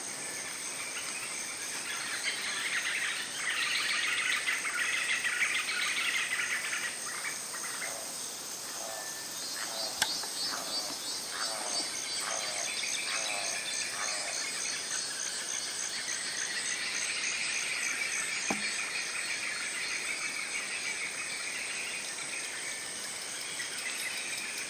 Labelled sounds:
White-fronted Nunbird (Monasa morphoeus)
- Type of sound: song
- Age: adult
- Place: Linha C-30, Canutama, AM, Brazil
- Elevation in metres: 90
- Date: 2023-08-06 10:46
- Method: in the hand